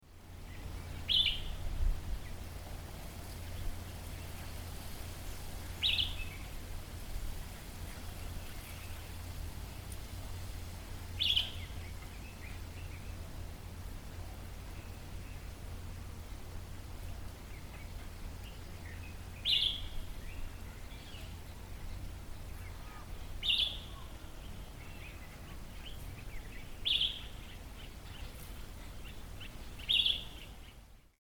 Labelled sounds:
Sombre Greenbul (Andropadus importunus)
- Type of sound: call
- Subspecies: hypoxanthus
- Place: Mvuu, Liwonde, Malawi
- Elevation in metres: 480
- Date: 2009-09-08 15:00